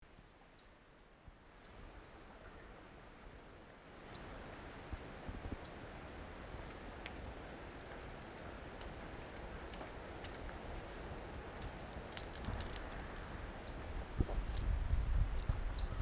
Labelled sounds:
Short-tailed Starling (Aplonis minor)
- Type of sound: call
- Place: Bedugul, Tabanan, Bali, Indonesia
- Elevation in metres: 1400
- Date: 2014-10-27 09:00
- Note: a bird at the top of a tree, contact call with another one